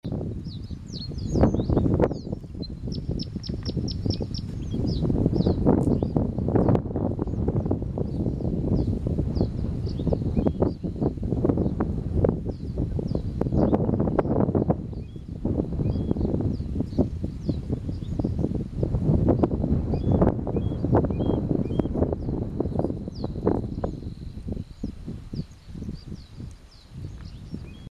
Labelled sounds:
Bluethroat (Luscinia svecica)
- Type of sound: song
- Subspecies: volgae
- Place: Toky, Pidvolochys'kyi district, Ternopil's'ka oblast, Ukraine
- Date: 2017-05-02 12:20